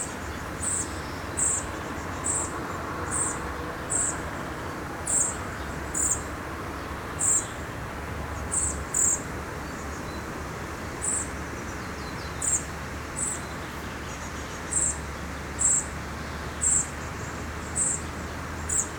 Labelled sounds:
Spotted Flycatcher (Muscicapa striata)
- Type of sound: begging call